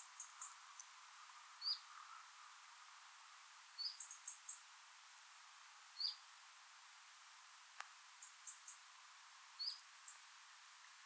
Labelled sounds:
Common Chiffchaff (Phylloscopus collybita)
- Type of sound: call